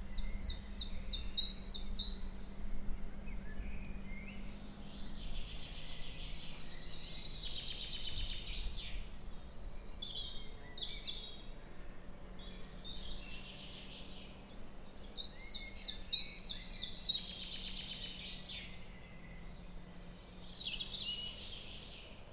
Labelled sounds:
Iberian Chiffchaff (Phylloscopus ibericus)
- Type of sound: song